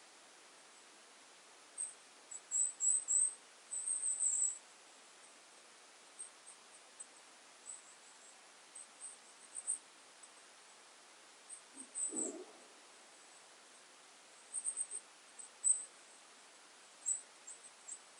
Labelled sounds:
Goldcrest (Regulus regulus)
- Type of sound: call